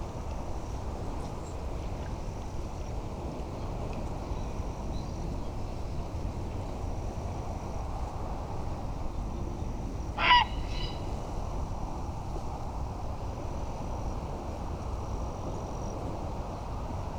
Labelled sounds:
Grey Heron (Ardea cinerea)
- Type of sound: flight call